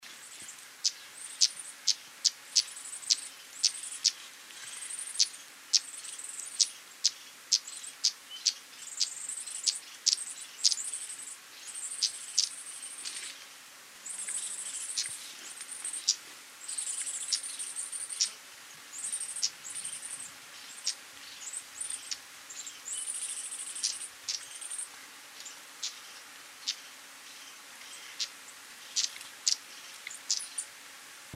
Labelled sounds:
Red-tailed Comet (Sappho sparganurus)
- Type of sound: call
- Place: La Siberia, Santa Cruz, Bolivia
- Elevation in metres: 3100
- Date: 2021-02-22 15:00